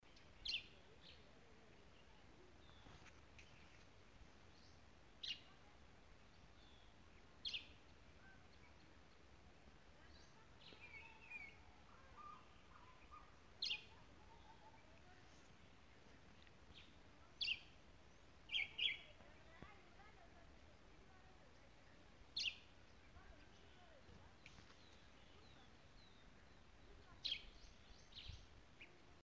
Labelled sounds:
Yellow-throated Sparrow (Gymnoris xanthocollis)
- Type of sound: call, song
- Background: Grey Junglefowl (Gallus sonneratii), Bulbul (probably Red-vented or red-whiskered)
- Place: Block No.1, Sirohi, Rajasthan, India
- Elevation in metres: 1200
- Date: 2019-03-13 08:38
- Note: Not sure about the double chirp at 0:18 - this might be a different species, perhaps red-vented/red-whiskered bulbul? 0:13 - background: probably same as the mystery XC599231?